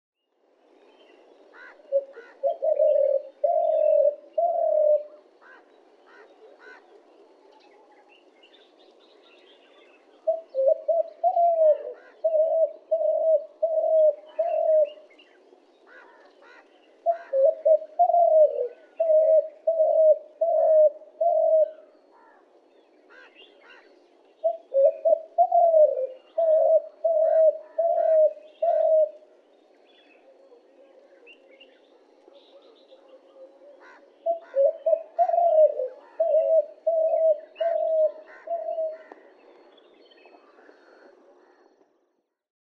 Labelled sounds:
Spotted Dove (Spilopelia chinensis)
- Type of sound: song
- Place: Near Bickatty, The Nilgiris County, Tamil Nadu, India
- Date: 2017-04-17 6:40